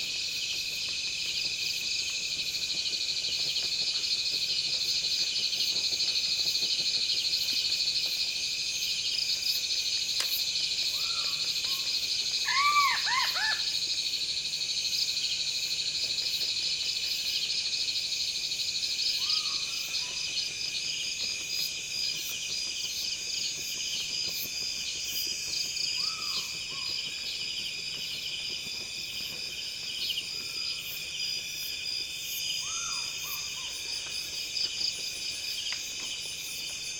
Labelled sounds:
Moluccan Owlet-nightjar (Aegotheles crinifrons)